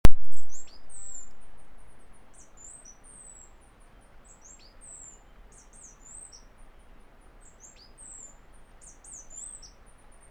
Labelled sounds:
Grey-browed Brushfinch (Arremon assimilis)
- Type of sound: song
- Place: Chakone, La Paz, BO, Bolivia
- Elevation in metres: 3080
- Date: 2006-10-05 16:00
- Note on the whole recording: Habitat: Chusquea, edge of Rio Keara. Weather: Cold, variable, overcast. Perch height: 1m. Distance to observer: 5m. Id-ed by: Voice+sight. Sex of main vocalizer: M. Number vocalizing: 1